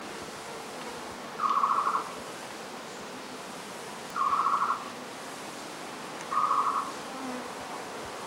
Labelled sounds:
Tepui Antpitta (Myrmothera simplex)
- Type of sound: call
- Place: Upper escalera, Bolivar, Venezuela
- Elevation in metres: 1000
- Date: 2002-07-27 08:00
- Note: ID certainty 90%. (Archiv. tape 154 side A track 24 seq. B)